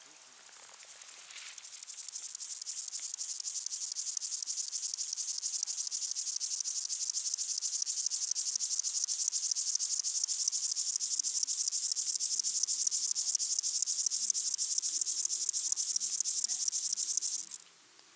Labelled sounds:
Chorthippus apricarius
- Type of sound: calling song
- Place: Arrondissement de Gap (near Orcières), Hautes-Alpes, Provence-Alpes-Côte d'Azur, France
- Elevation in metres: 1600
- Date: 2021-08-13 19:00